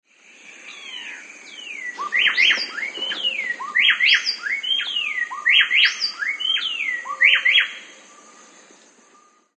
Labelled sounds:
Moustached Wren (Pheugopedius genibarbis)
- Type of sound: duet, song
- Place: Explorer's Inn, Tambopata, Peru
- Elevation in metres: 100
- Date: 2007-02-26 16:00